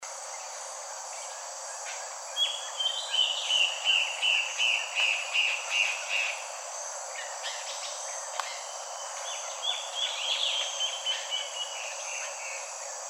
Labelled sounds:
Yellow-browed Antbird (Hypocnemis hypoxantha)
- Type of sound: song
- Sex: male
- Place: Manacapuru, Amazonas, Brazil
- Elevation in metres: 30
- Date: 2012-09-07 07:00